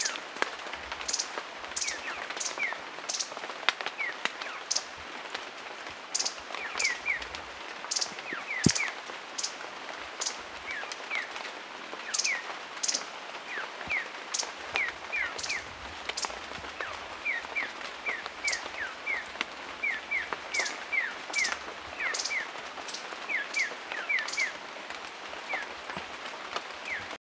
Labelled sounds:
Plain Antvireo (Dysithamnus mentalis)
- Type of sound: call